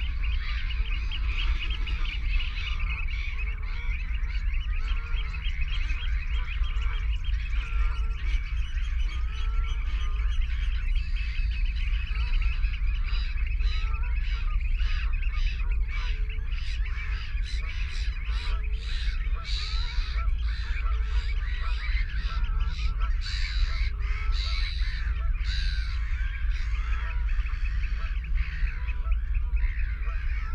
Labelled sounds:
Black-headed Gull (Chroicocephalus ridibundus)
- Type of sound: call